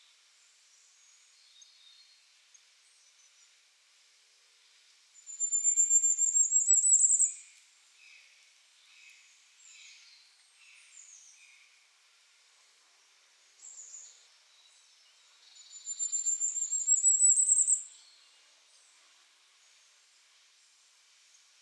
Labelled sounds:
Common Firecrest (Regulus ignicapilla)